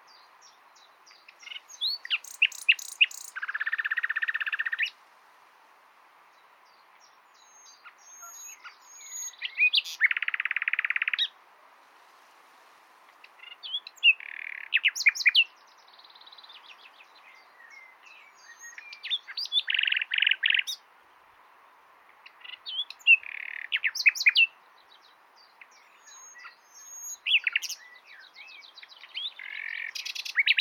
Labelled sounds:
Common Nightingale (Luscinia megarhynchos)
- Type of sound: song